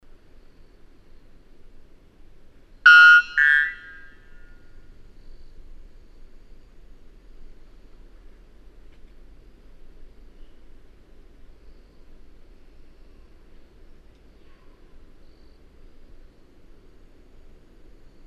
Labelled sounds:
White Bellbird (Procnias albus)
- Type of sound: song
- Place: Serra dos Carajás. Águas Claras, Brazil
- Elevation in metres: 550
- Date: 2005-10-24 11:43
- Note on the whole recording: terra firme forest - male in emergent, about 25 m above the ground - at least one other singing nearby